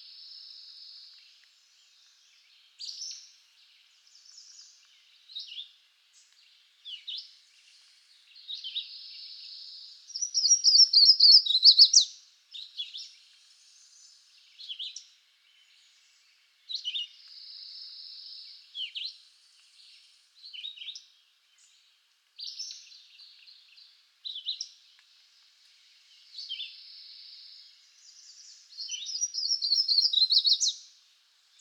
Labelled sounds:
Yellow-throated Warbler (Setophaga dominica)
- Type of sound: song